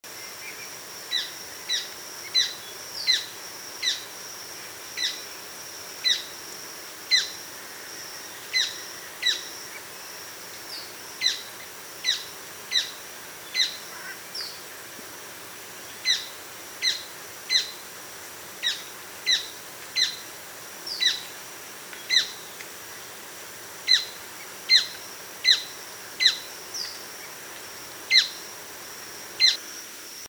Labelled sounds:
White-flanked Antwren (Myrmotherula axillaris)
- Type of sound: call
- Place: Pousada Thaimaçu. Rio São Benedito, Brazil
- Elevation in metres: 170
- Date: 2003-04-10 07:53
- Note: campinarana on top of a ridge